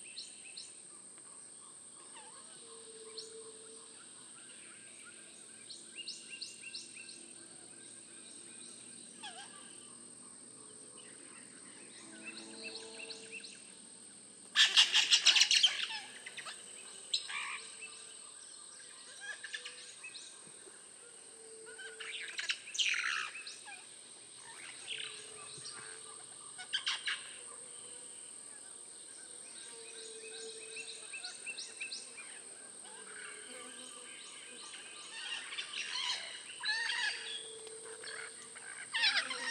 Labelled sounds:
White-fronted Amazon (Amazona albifrons)
- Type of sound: call